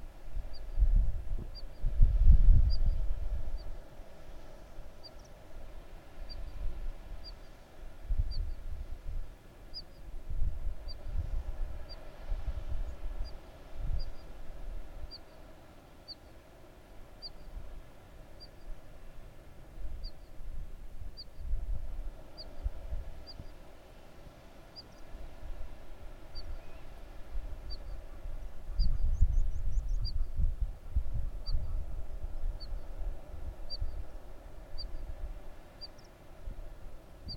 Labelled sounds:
Northern Wheatear (Oenanthe oenanthe)
- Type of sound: call